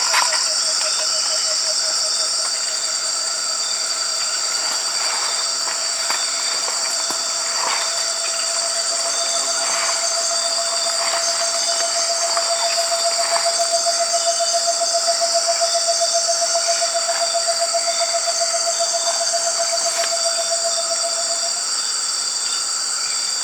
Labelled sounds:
Tawny-bellied Screech Owl (Megascops watsonii)
- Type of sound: song
- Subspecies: watsonii
- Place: Sani lodge, Napo, Ecuador
- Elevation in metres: 220
- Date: 2012-03-30 18:06
- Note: song given after dark, beginning of near-endless song truncated